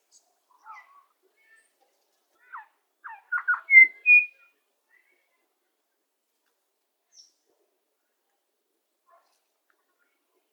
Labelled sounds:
Grey Shrikethrush (Colluricincla harmonica)
- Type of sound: song